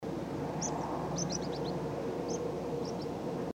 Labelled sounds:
Water Pipit (Anthus spinoletta)
- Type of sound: nocturnal flight call
- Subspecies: blakistoni
- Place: 浙江省海盐县新四季农场, China
- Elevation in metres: 5
- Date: 2024-01-02 12:00
- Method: in net